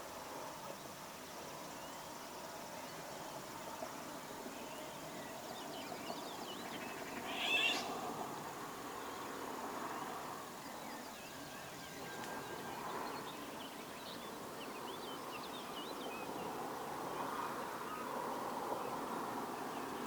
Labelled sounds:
Eurasian Golden Oriole (Oriolus oriolus)